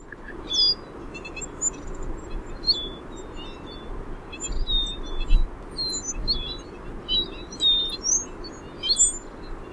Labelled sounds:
Corsican Finch (Carduelis corsicana)
- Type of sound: call
- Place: Corte, Corsica, France
- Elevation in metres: 550
- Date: 2011-03-31 07:00